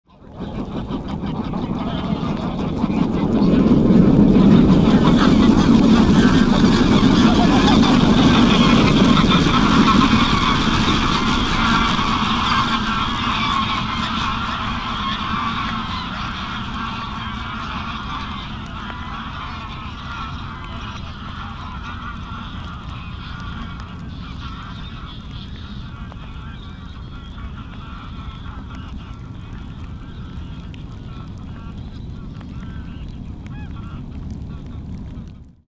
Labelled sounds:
Greylag Goose (Anser anser)
- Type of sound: call, flight call
- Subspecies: anser
- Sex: female, male
- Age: adult
- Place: Gmina Somianka (near Somianka-Parcele), Powiat wyszkowski, Mazowieckie, Poland
- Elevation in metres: 100
- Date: 2021-01-24 11:00
- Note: Flock of some hundreds flushed by the humans walking on the field